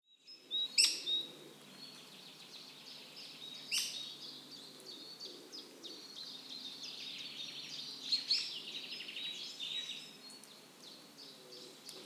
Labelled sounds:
Great Spotted Woodpecker (Dendrocopos major)
- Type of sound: call
- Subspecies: poelzami
- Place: Darkesh, Maneh Va Samalqan, North Khorasan Province, Iran
- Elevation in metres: 1800
- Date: 2022-04-30 09:45